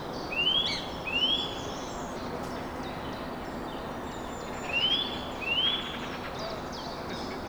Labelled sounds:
Eurasian Nuthatch (Sitta europaea)
- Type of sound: call
- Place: Arrondissement de Lille (near Villeneuve-d'Ascq), Nord, Hauts-de-France, France
- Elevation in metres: 30
- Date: 2024-03-21 16:30